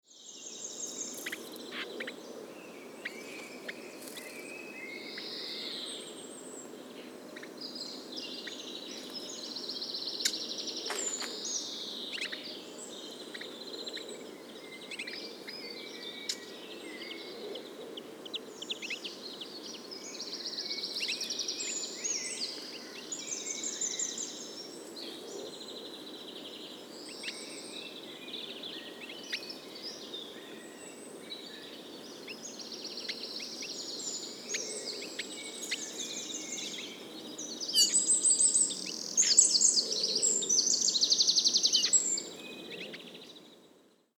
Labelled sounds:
Eurasian Blackcap (Sylvia atricapilla)
- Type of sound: contact calls
- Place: Punta dos Espiños, Carreirón, Arousa, Galicia, Spain
- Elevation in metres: 0
- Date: 2023-05-02 11:30